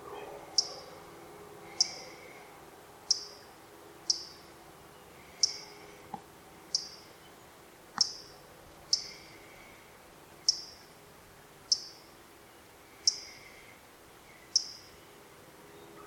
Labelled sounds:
Louisiana Waterthrush (Parkesia motacilla)
- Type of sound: alarm call
- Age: adult
- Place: Harrison Township (near Harrison), Hamilton County, Ohio, United States
- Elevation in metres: 170
- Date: 2022-04-12 10:12
- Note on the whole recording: Alarm calls of one of two birds, presumably a pair, that were in the mid-level branches of trees along a stream. Playback used AFTER recording to confirm what I was hearing. Two birds came in as a result and allowed great views and photos